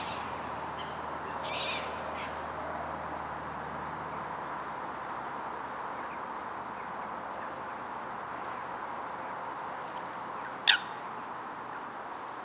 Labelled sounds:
Black-headed Gull (Chroicocephalus ridibundus)